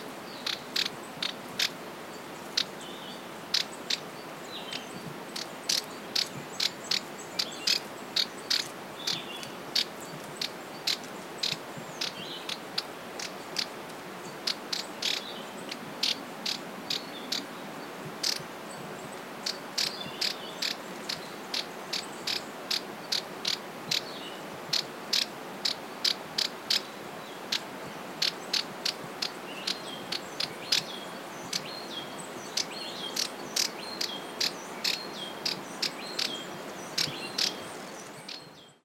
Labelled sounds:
Azara's Spinetail (Synallaxis azarae)
- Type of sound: alarm call